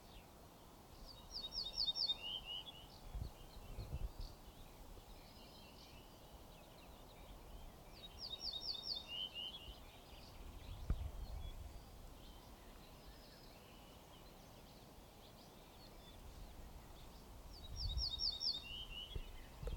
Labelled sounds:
Ortolan Bunting (Emberiza hortulana)
- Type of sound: song
- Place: Aaspere mõis (near Aaspere), Haljala Parish, Lääne-Viru maakond, Estonia
- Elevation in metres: 90
- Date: 2021-06-01 09:40